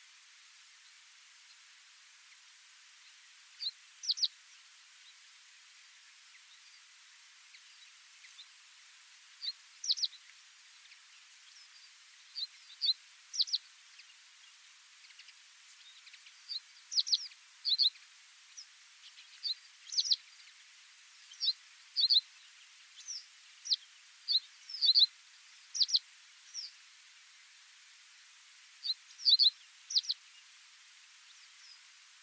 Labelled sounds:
Common Reed Bunting (Emberiza schoeniclus)
- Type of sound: song